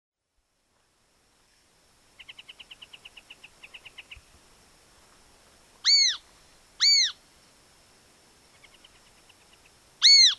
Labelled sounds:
Cinereous Harrier (Circus cinereus)
- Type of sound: call
- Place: Estancia Las Vinchucas_Altona_Tapalque_Buenos Aires, Argentina
- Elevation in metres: 60